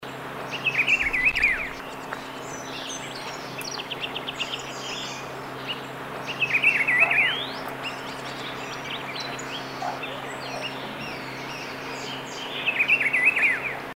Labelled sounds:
Rufous-browed Peppershrike (Cyclarhis gujanensis)
- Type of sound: song
- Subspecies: flaviventris
- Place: La Laguna Lodge, Lake Atitlan, Guatemala
- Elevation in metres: 1600
- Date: 2013-03-09 10:30
- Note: In dry woodland and secondary habitat. A pair seen collecting insect from a flowering tree next to the lake